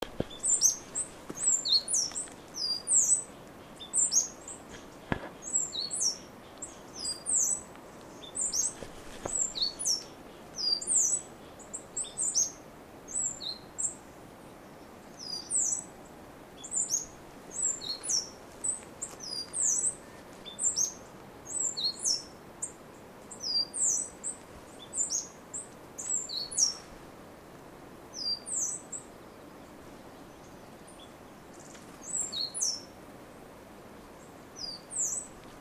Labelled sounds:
Grey-browed Brushfinch (Arremon assimilis)
- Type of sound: song
- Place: Termales de San Juan, PN Puracé, Cauca, Colombia
- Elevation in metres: 3400
- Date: 2016-08-24 08:00